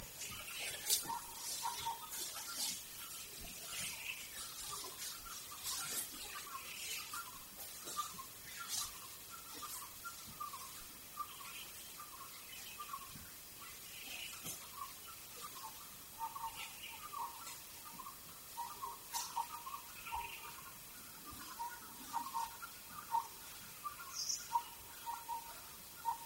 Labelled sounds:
Collared Owlet (Taenioptynx brodiei)
- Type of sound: call
- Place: (Phnom Aoral) ឃុំ ត្រពាំងជោ, ស្រុកឱរ៉ាល់, ខេត្តកំពង់ស្ពឺ, Cambodia
- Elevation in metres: 1700
- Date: 2015-02-13 08:30